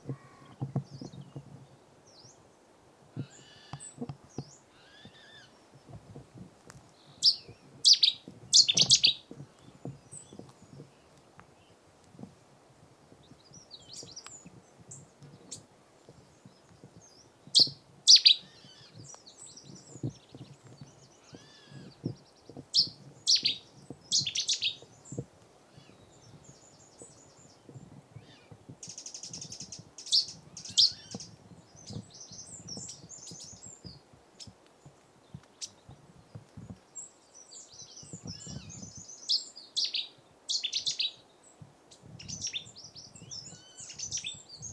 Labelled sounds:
Cetti's Warbler (Cettia cetti)
- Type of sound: song